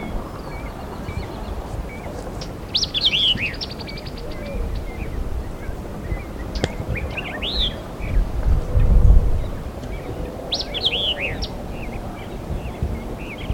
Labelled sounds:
White-eyed Vireo (Vireo griseus)
- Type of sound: song